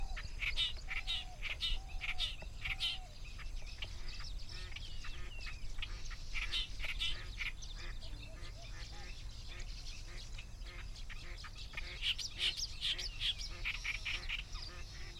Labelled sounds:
Clamorous Reed Warbler (Acrocephalus stentoreus)
- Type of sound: song
- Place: ICRISAT, Telangana, India
- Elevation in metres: 550
- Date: 2019-07-19 10:30